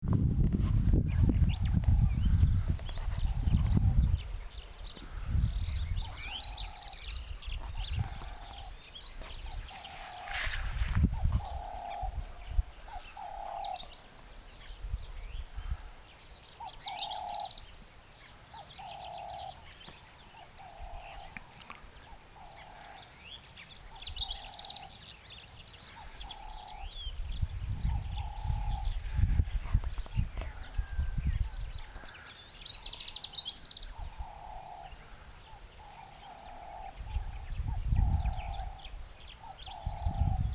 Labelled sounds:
White-bellied Sunbird (Cinnyris talatala)
- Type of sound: call
- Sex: male
- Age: adult
- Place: Biddulphsberg, Senekal, Free State, South Africa
- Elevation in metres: 1600
- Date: 2021-08-26 17:00